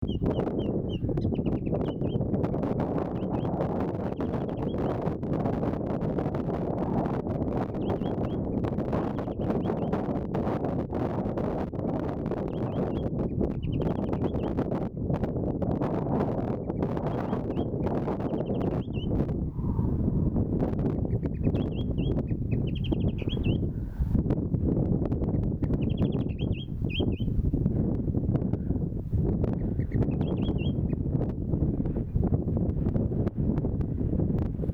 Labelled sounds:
Layard's Warbler (Curruca layardi)
- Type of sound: song
- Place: Leeuberg, Ferreira, Bloemfontein, Free State, South Africa
- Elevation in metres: 1600
- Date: 2018-12-08 06:00